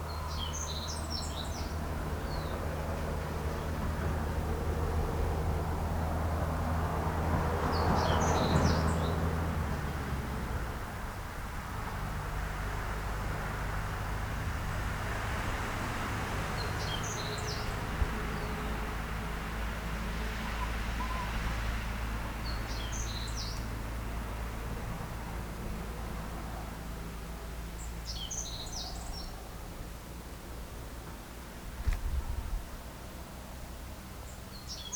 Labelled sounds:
Black-faced Bunting (Emberiza spodocephala)
- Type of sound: song